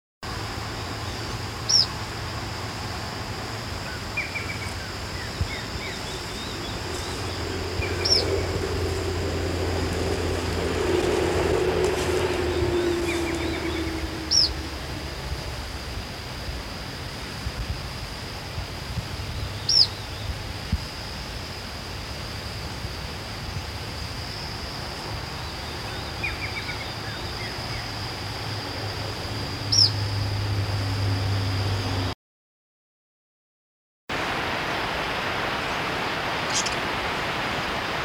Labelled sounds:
Coopmans's Elaenia (Elaenia brachyptera)
- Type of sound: call